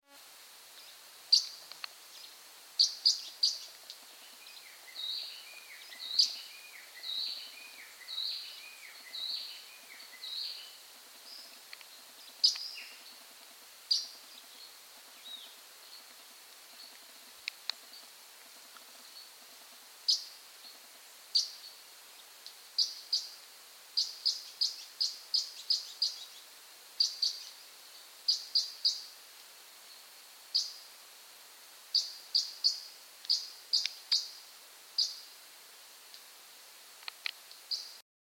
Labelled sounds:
Yellow-lored Tody-Flycatcher (Todirostrum poliocephalum)
- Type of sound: song
- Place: Belo Oriente, Minas Gerais, Brazil
- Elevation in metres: 260
- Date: 2013-11-28 11:00